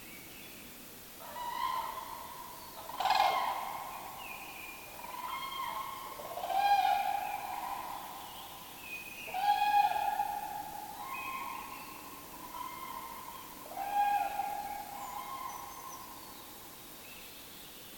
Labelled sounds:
Common Crane (Grus grus)
- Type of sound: call
- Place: Töykkälä, Kurjenrahka National Park, Rusko, Finland
- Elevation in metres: 90
- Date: 2020-04-09 06:18